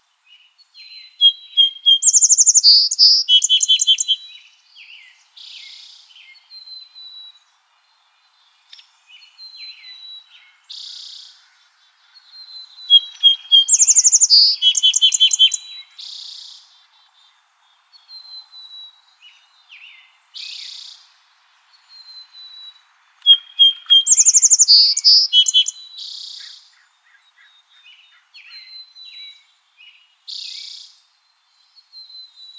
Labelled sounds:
Song Sparrow (Melospiza melodia)
- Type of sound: song
- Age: adult
- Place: Thornton Creek Ravine, Seattle, King County, Washington, United States
- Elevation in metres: 60
- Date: 2020-04-19 06:07
- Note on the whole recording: Bird on a small bush right next to a small road at the edge of a wooded ravine